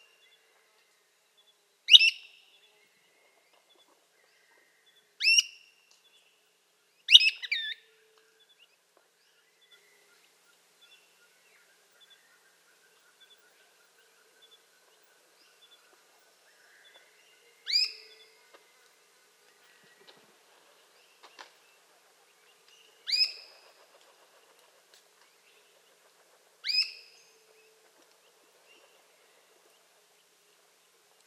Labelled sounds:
Nutting's Flycatcher (Myiarchus nuttingi)